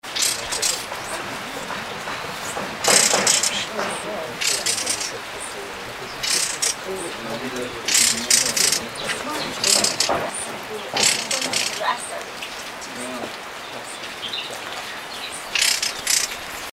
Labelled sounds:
Grey-breasted Wood Wren (Henicorhina leucophrys)
- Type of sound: call
- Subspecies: collina
- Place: Costa Rica Sevegre Lodge, San Gerardo de Dota, Costa Rica
- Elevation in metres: 1500
- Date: 2012-06-30